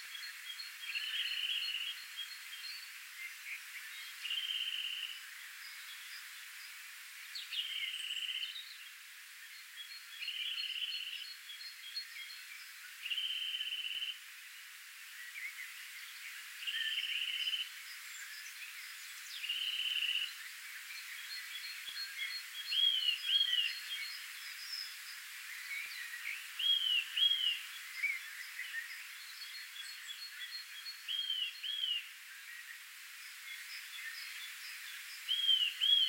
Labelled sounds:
Eurasian Nuthatch (Sitta europaea)
- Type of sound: song